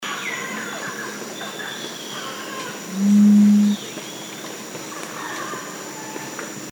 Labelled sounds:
Amazonian Umbrellabird (Cephalopterus ornatus)
- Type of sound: song
- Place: Guajará-Mirim, RO. Rio Pakaás Novos, Brazil
- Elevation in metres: 120
- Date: 2003-03-29 07:43
- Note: Secondary growth on terra firme